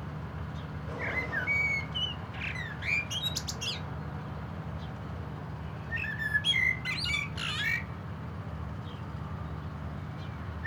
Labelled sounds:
Common Blackbird (Turdus merula)
- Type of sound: song